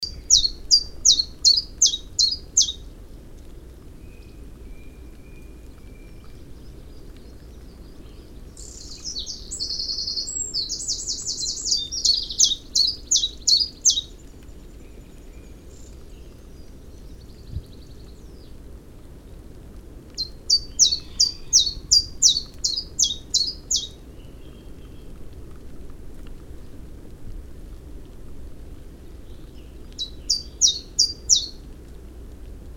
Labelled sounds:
Common Chiffchaff (Phylloscopus collybita)
- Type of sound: song
- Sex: male
- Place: Ryedale District (near West Heslerton), North Yorkshire, England, United Kingdom
- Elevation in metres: 160
- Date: 2012-04-07 06:53
- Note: Common chiffchaff soundscape ... parabolic ... rain